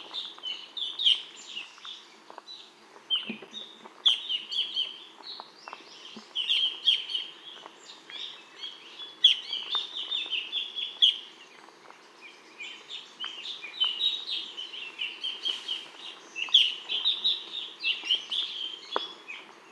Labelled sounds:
Square-tailed Bulbul (Hypsipetes ganeesa)